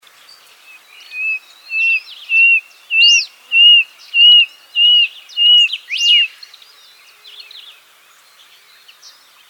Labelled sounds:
Brushland Tinamou (Nothoprocta cinerascens)
- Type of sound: song
- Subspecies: cinerascens
- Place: 5km east of El Tunal, Salta, Argentina
- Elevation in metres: 470
- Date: 2006-12-11 18:16